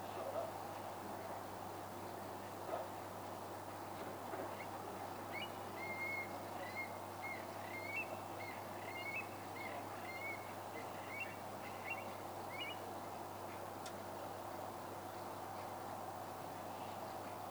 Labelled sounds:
Eurasian Stone-curlew (Burhinus oedicnemus)
- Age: adult
- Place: Great Britain (near Sandy), Central Bedfordshire, England, United Kingdom
- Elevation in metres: 20
- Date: 2020-04-03 23:42
- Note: Recorded on a clear night with light NE winds, nothing else seemed to be moving, but this bird must have flown very low and almost immediately over the recorder such is the clarity of the call